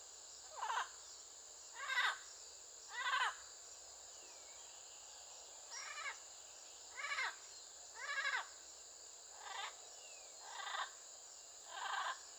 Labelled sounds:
Yellow-headed Amazon (Amazona oratrix)
- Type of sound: call